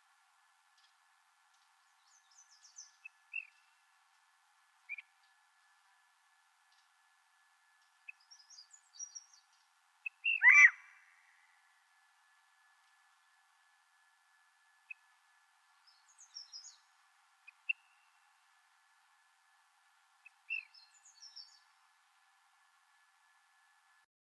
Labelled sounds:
Scaled Quail (Callipepla squamata)